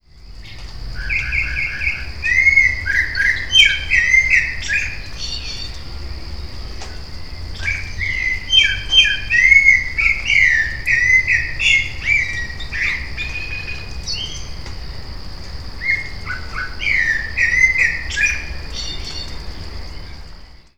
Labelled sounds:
Clay-colored Thrush (Turdus grayi)
- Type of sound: dawn song, song
- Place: Xalapa Enríquez, Xalapa, Veracruz, Mexico
- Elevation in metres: 1400
- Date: 2016-04-01 06:00